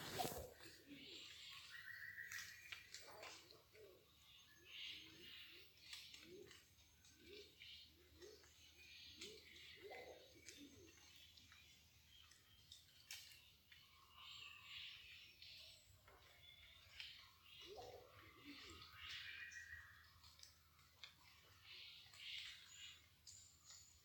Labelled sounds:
Wompoo Fruit Dove (Ptilinopus magnificus)
- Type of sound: call
- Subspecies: keri
- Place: Black Mountain Road, Kuranda, Australia
- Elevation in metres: 340
- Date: 2019-12-29 06:20